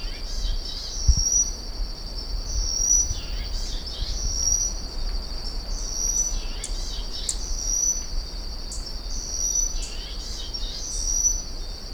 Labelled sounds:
Taliabu Bush Warbler (Locustella portenta)
- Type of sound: song